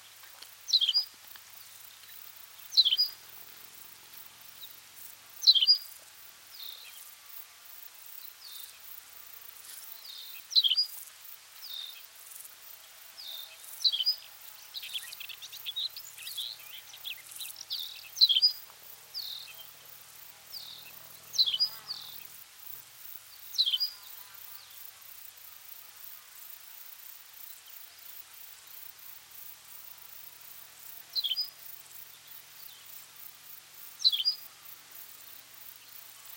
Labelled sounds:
Tawny Pipit (Anthus campestris)
- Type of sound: call
- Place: Rougon, Alpes-de-Haute-Provence, Provence-Alpes-Côte d'Azur, France
- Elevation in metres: 1200
- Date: 2019-07-11 08:30
- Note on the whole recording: grasland, high pass filter used